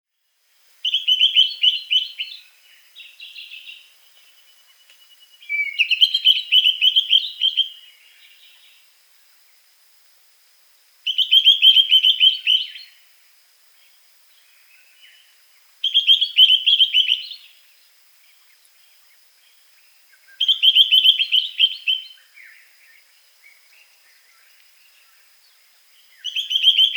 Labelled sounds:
White-browed Scrub Robin (Cercotrichas leucophrys)
- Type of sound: song
- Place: Kasanka National Park, Zambia
- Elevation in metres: 1200
- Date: 2020-04-09